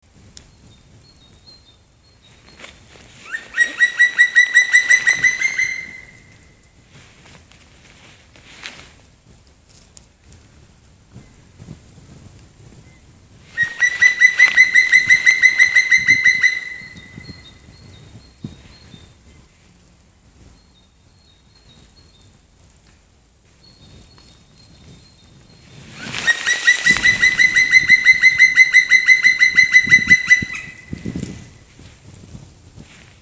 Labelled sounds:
Black Woodpecker (Dryocopus martius)
- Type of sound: song
- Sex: female
- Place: Driebergen-Rijsenburg, Utrechtse Heuvelrug, Utrecht, Netherlands
- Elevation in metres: 10
- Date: 2018-02-19 15:00
- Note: Female inspecting nest hole and singing, male nearby